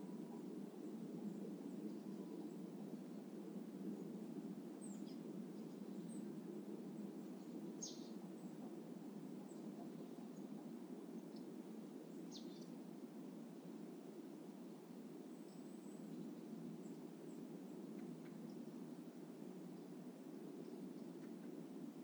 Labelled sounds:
Marsh Tit (Poecile palustris)
- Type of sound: call